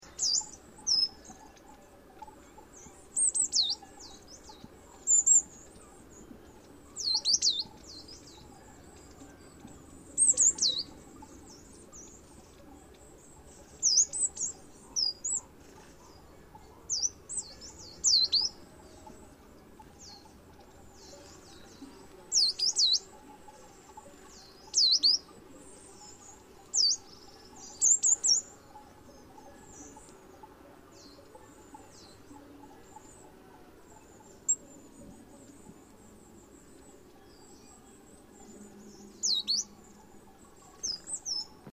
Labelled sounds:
Coal Tit (Periparus ater)
- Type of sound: call
- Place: El Solsonès (near Lladurs), Catalunya, Spain
- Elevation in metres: 1300
- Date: 2015-10-30 12:24
- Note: bird within a flock